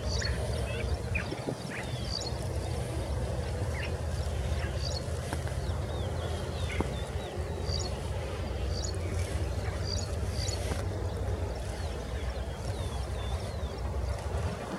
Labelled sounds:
Basra Reed Warbler (Acrocephalus griseldis)
- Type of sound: song